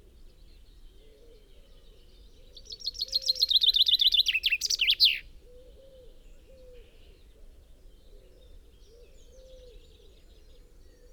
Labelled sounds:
Common Chaffinch (Fringilla coelebs)
- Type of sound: song